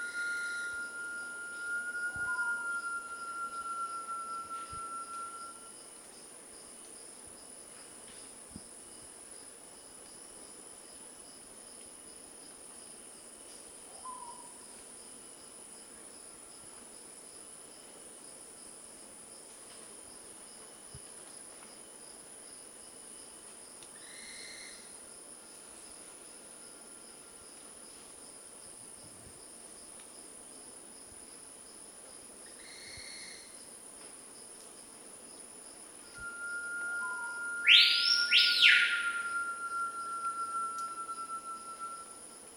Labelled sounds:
Brazilian Tinamou (Crypturellus strigulosus)
- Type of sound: song